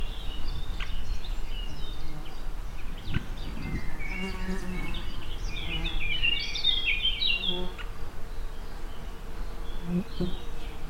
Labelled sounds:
White-backed Woodpecker (Dendrocopos leucotos)
- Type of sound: call
- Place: Gmina Komańcza (near Wisłok Wielki), sanocki, Województwo podkarpackie, Poland
- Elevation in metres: 500
- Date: 2018-05-27 13:30
- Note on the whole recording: on dead tree over the stream, half-open area, thunder at the end